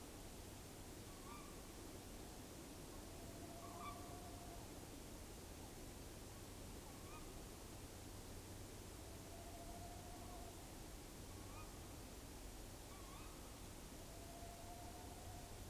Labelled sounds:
Tawny Owl (Strix aluco)